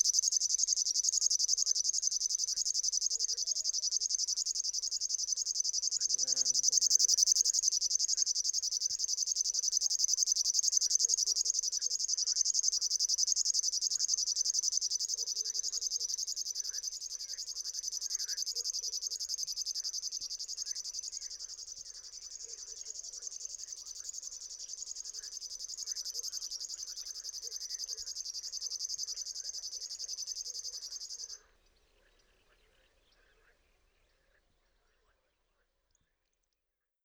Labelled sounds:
River Warbler (Locustella fluviatilis)
- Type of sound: song